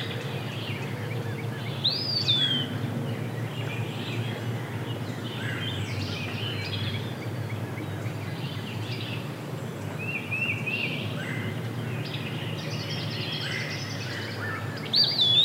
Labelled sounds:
Eastern Wood Pewee (Contopus virens)
- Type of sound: song